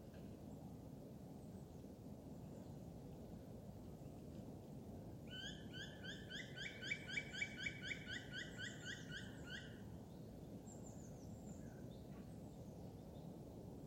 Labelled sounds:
Black Woodpecker (Dryocopus martius)
- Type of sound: call